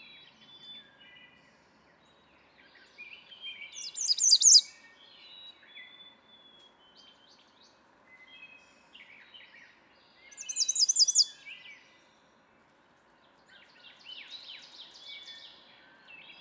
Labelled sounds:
American Redstart (Setophaga ruticilla)
- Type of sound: song